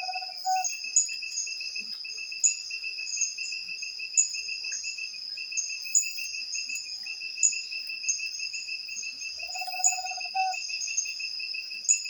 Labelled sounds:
Tropical Screech Owl (Megascops choliba)
- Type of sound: song